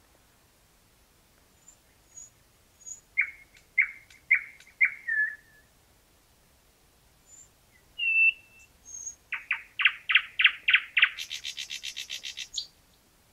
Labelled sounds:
Thrush Nightingale (Luscinia luscinia)
- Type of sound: song